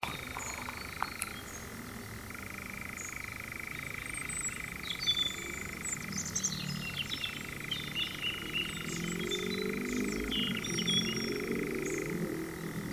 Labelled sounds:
European Nightjar (Caprimulgus europaeus)
- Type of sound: call, song
- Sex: male
- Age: adult
- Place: Escautpont, Nord, Hauts-de-France, France
- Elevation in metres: 30
- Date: 2020-05-25 22:30
- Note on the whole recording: Un mâle chante, dérangé par des Sangliers !